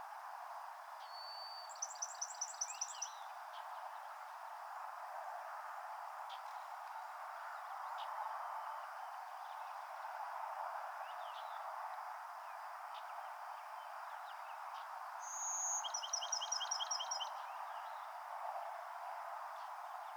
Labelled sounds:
Bachman's Sparrow (Peucaea aestivalis)
- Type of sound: song